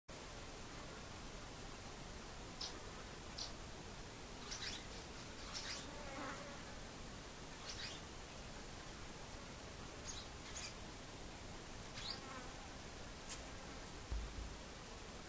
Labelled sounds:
Eurasian Crag Martin (Ptyonoprogne rupestris)
- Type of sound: call, flight call
- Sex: female, male
- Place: ruta del agua, guillena, sevilla, andalucía, Spain
- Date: 2015-06-03
- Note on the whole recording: Pequeña colonia de cría. Un túnel horadado en la montaña por donde pasaba una vía de tren hoy avandonada. Bosque mediterráneo con acebuches, algunos pinos y algunas quercíneas. hay buen matorral de sotobosque y el suelo es rocoso y escarpado